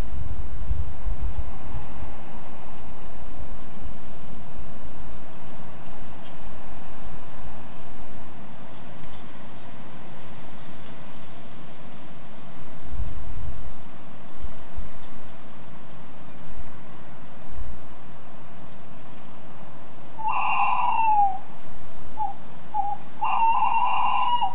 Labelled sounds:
Tawny Owl (Strix aluco)